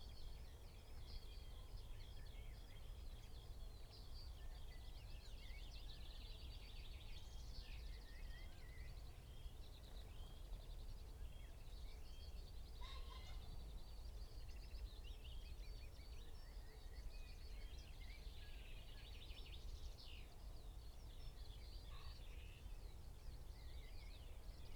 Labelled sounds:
Willow Warbler (Phylloscopus trochilus)
- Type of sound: song